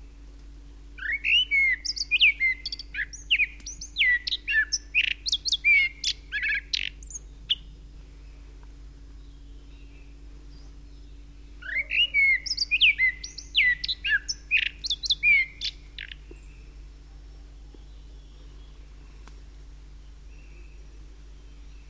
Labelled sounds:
Sichuan Thrush (Zoothera griseiceps)
- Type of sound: song